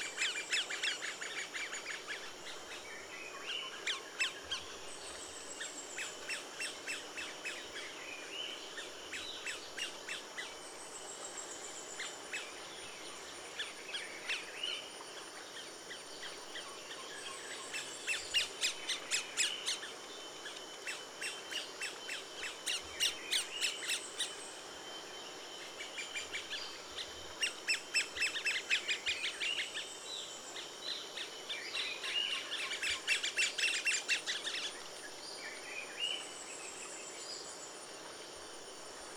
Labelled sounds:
Buff-necked Woodpecker (Meiglyptes tukki)
- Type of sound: call